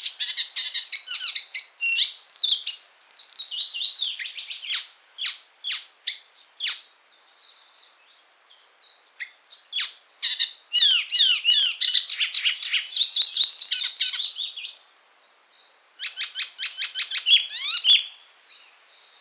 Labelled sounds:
Icterine Warbler (Hippolais icterina)